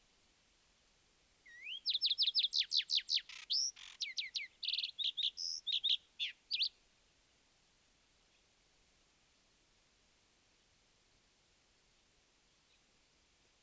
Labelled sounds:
Lark Sparrow (Chondestes grammacus)
- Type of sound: song